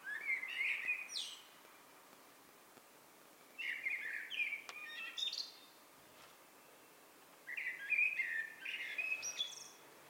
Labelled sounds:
Common Blackbird (Turdus merula)
- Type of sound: song